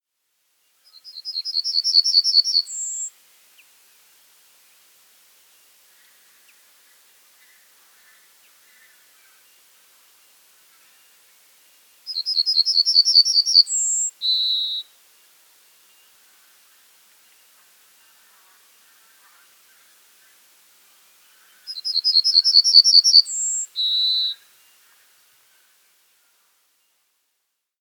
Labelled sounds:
Yellowhammer (Emberiza citrinella)
- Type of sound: song
- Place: Levanger, Levanger, Nord-Trøndelag, Norway
- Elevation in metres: 20
- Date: 2015-04-26 18:30